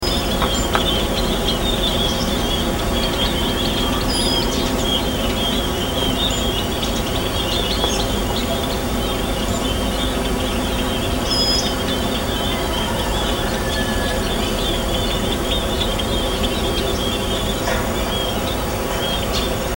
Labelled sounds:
Chestnut Munia (Lonchura atricapilla)
- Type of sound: call
- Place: Tablas Island, Romblon Province, Philippines
- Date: 2000-01-07
- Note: Calls from flock of perhaps 100 birds in a bush